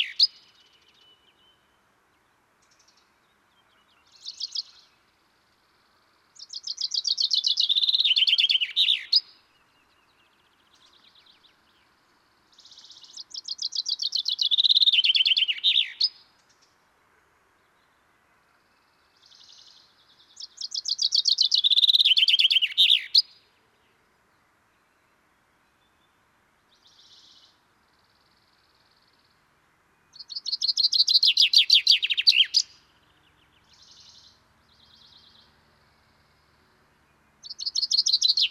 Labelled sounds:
Common Chaffinch (Fringilla coelebs)
- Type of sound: song